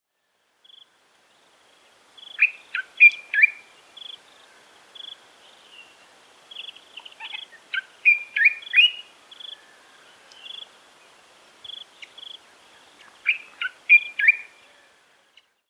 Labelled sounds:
African Red-eyed Bulbul (Pycnonotus nigricans)
- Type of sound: call
- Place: City of Matlosana, Southern DC, North West, South Africa
- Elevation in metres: 1400
- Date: 2020-02-08 07:30
- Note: Calling from thick stand of thorn trees